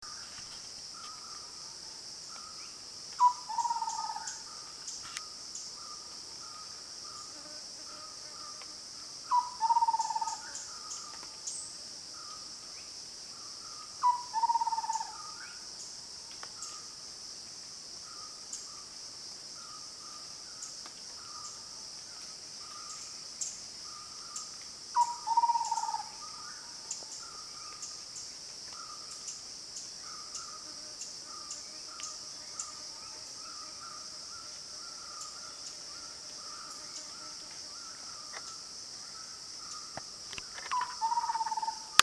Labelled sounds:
Sri Lanka Scimitar Babbler (Pomatorhinus melanurus)
- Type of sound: song
- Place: Sinharaja Forest Reserve, Sri Lanka
- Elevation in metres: 650
- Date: 2014-01-15 08:00